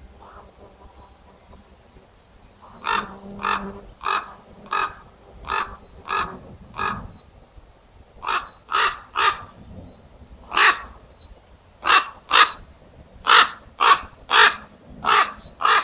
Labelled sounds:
Northern Raven (Corvus corax)
- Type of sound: call